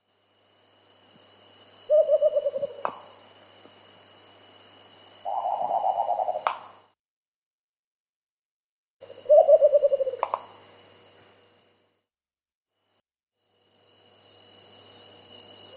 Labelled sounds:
Marbled Frogmouth (Podargus ocellatus)
- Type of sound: song
- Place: Madang Province, Sinopass, Papua New Guinea
- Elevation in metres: 2200
- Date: 2010-05-18 05:00
- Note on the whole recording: Two individuals of Podargus ocellatus, one of them was seen and flew away after disturbance. Rare observation of th specie at such high elevations, however the specis is quite common at elevation 1200 - 1700 of Bismarck Range